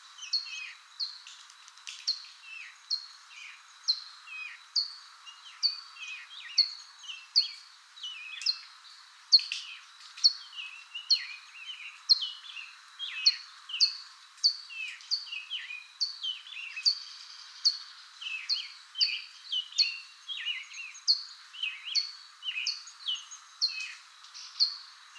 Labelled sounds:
Summer Tanager (Piranga rubra)
- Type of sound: song